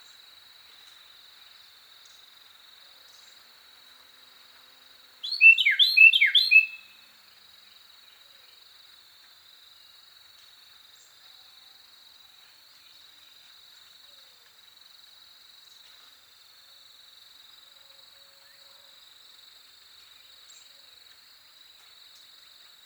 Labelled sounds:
Carolina Wren (Thryothorus ludovicianus)
- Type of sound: song